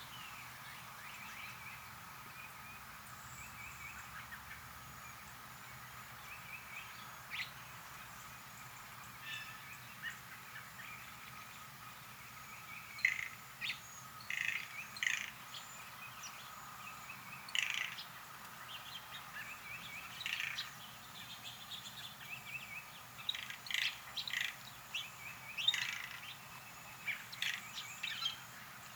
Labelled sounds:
Blue Jay (Cyanocitta cristata)
- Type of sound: call